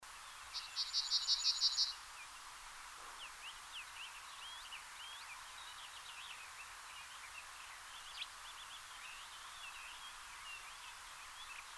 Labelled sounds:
Yellowhammer (Emberiza citrinella)
- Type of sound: song
- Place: Meadow Nannhofen, Oberbayern, Bayern, Germany
- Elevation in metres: 550
- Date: 2017-05-22 07:00